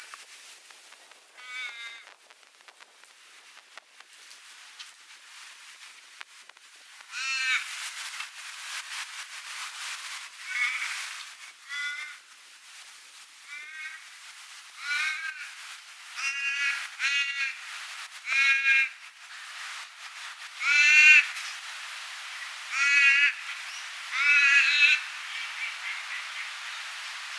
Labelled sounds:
Australian Raven (Corvus coronoides)
- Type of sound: call
- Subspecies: perplexus
- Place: Herdsman Lake, Perth, Australia
- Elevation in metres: 10
- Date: 2018-11-29 16:00
- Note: Natural calls from three individuals on grass near Herdsman Lake